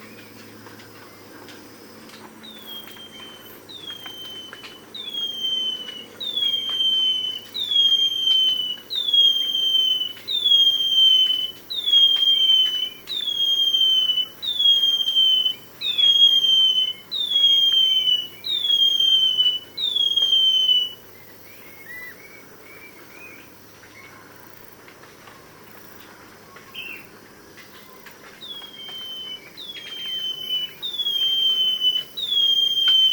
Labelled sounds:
Brown-headed Greenlet (Hylophilus brunneiceps)
- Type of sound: song